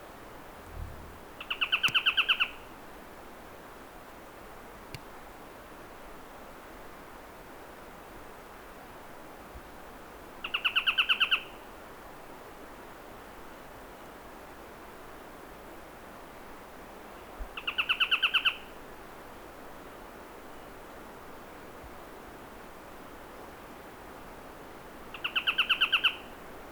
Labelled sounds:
Ochre-flanked Tapaculo (Eugralla paradoxa)
- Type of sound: song